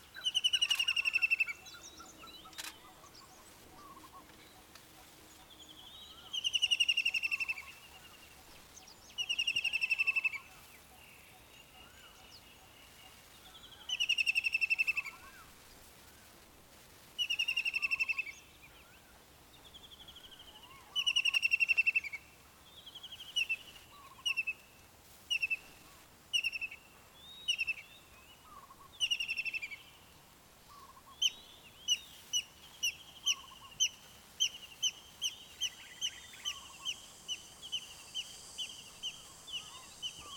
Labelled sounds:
White-throated Kingfisher (Halcyon smyrnensis)
- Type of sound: call
- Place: Huai Khun Chit Reservoir, Chon Buri, Thailand
- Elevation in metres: 70
- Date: 2020-05-19 09:00
- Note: Recorded with my ZOOM H5 Handy Recorder. High Pass Filter applied with Audacity White-throated Kingfisher sitting on a wire. We can hear the reply from another Kingfisher weakly. From second 00:31 we can heard the bird take off and the sound disappears slowly